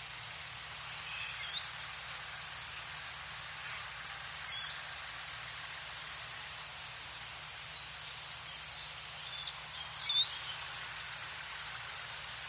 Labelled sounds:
Green Sandpiper (Tringa ochropus)